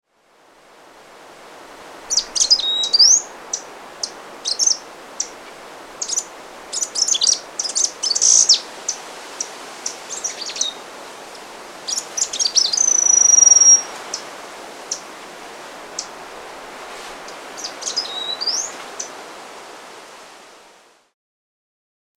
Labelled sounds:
Broad-billed Warbler (Tickellia hodgsoni)
- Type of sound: song
- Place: Mount Fansipan, Vietnam
- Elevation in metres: 2500